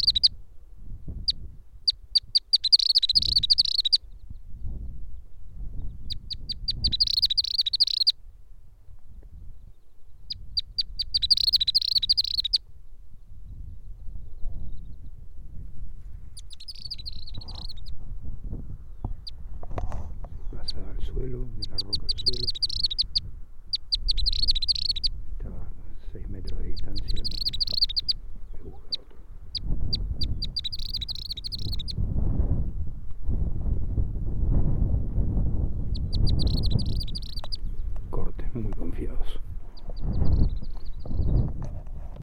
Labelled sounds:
Buff-winged Cinclodes (Cinclodes fuscus)
- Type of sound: song